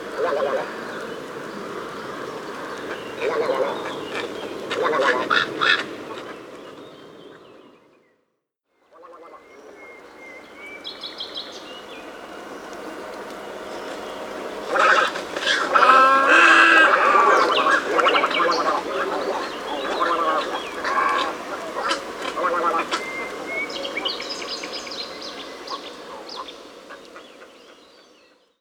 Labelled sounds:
Little Egret (Egretta garzetta)